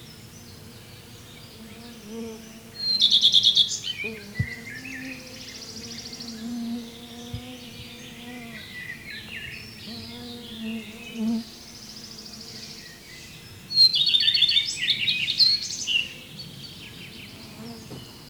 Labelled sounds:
Common Redstart (Phoenicurus phoenicurus)
- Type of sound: song